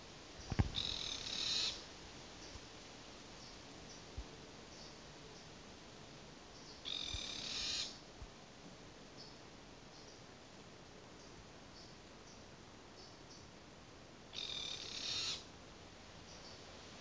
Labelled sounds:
Boat-billed Flycatcher (Megarynchus pitangua)
- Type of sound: call
- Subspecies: mexicanus
- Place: Near Jardin Botanico S of Puerto Morelos, Quintana Roo, Mexico
- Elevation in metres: 10
- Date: 2016-02-01 09:50